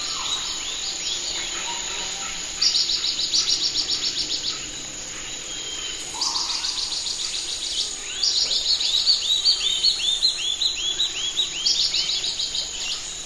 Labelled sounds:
Spot-backed Antbird (Hylophylax naevius)